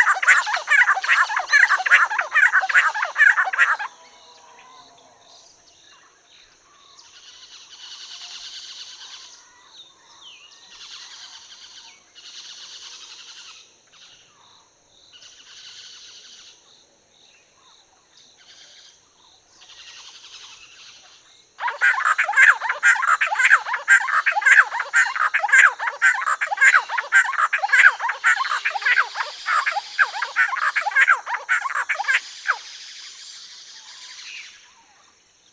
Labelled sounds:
Giant Wren (Campylorhynchus chiapensis)
- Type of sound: song